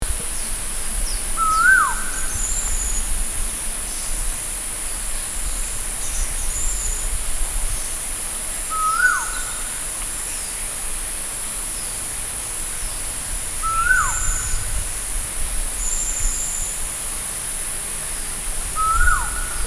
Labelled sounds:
Asian Koel (Eudynamys scolopaceus)
- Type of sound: song
- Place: Dongzhai - Linsghan Temple Road, China
- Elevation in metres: 300
- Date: 2014-06-17 10:30